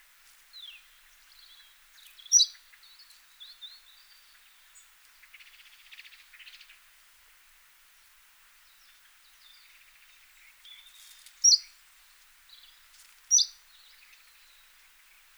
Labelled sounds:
Canary Islands Chiffchaff (Phylloscopus canariensis)
- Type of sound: call